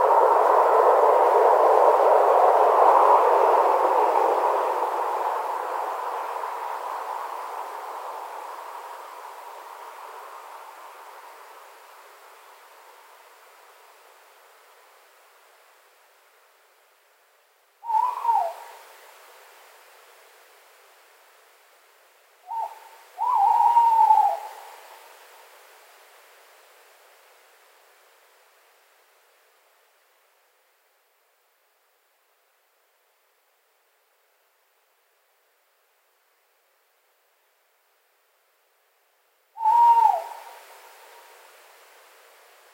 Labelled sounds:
Tawny Owl (Strix aluco)
- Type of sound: song